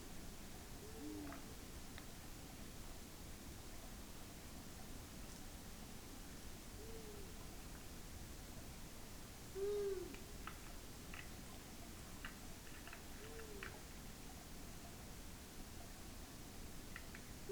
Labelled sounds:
Long-eared Owl (Asio otus)
- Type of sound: song